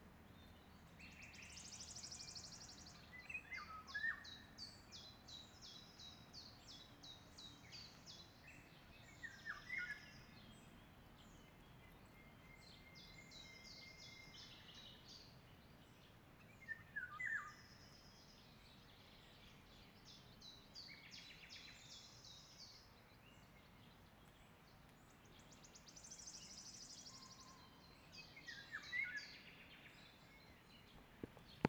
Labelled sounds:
Common Chiffchaff (Phylloscopus collybita)
- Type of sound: song